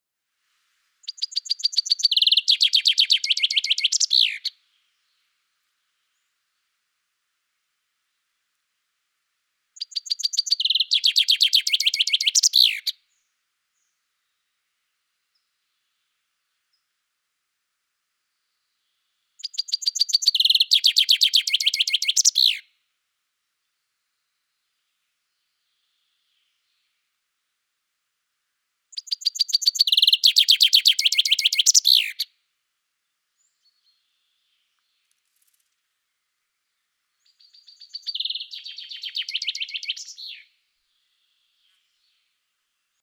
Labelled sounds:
Common Chaffinch (Fringilla coelebs)
- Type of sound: song
- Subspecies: coelebs
- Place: KPN, Poland
- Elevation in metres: 70
- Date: 2015-06-22 10:30